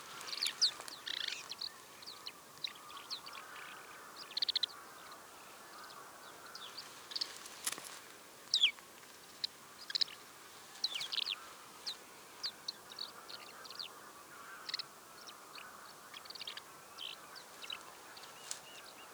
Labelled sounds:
Lapland Longspur (Calcarius lapponicus)
- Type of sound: call, flight call
- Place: Goedereede, Goeree-Overflakkee, South Holland, Netherlands
- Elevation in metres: 0
- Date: 2020-12-08 11:16